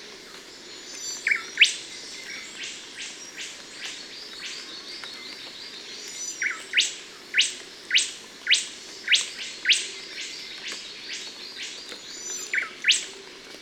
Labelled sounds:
Regent Whistler (Pachycephala schlegelii)
- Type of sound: song